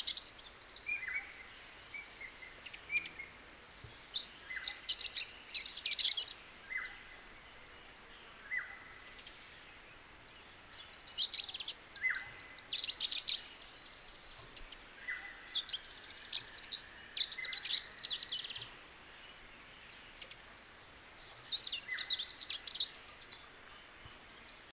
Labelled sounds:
Eastern Miombo Sunbird (Cinnyris manoensis)
- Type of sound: song